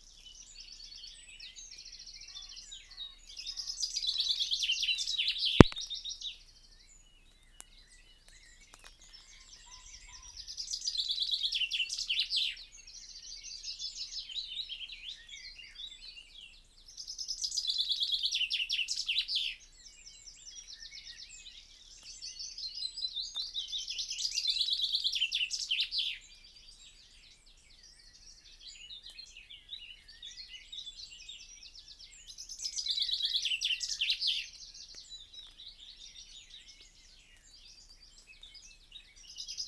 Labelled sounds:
Common Chaffinch (Fringilla coelebs)
- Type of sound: song